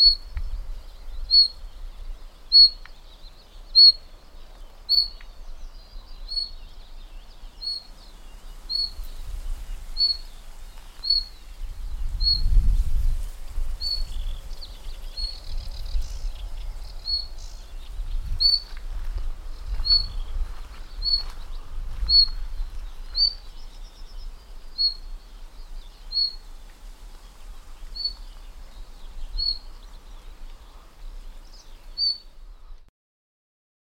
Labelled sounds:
Thrush Nightingale (Luscinia luscinia)
- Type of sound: call